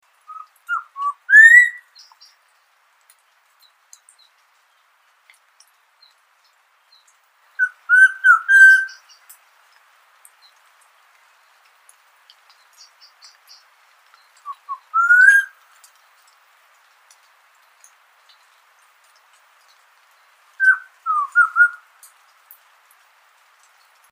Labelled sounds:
Greater Ground Robin (Amalocichla sclateriana)
- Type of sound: song
- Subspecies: occidentalis
- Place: Baliem Valley, Indonesia
- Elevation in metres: 3400
- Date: 2009-07-25